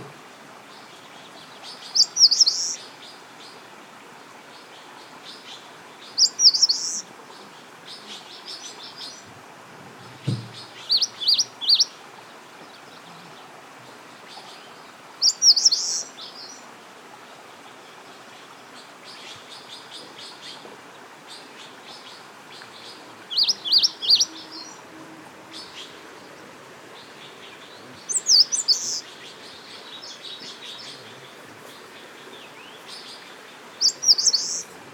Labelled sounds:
Eastern Crowned Warbler (Phylloscopus coronatus)